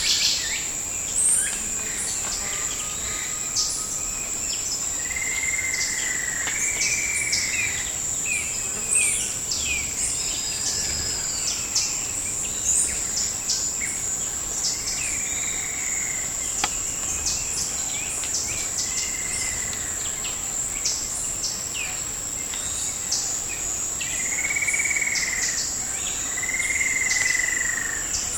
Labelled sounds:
Paradise Tanager (Tangara chilensis)